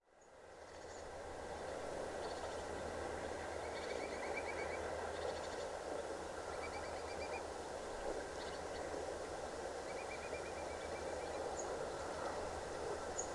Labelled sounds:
Eurasian Whimbrel (Numenius phaeopus)
- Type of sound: call, flight call
- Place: Landsort, Nynäshamn Municipality, Stockholms län, Sweden
- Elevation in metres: 10
- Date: 2021-08-23 06:00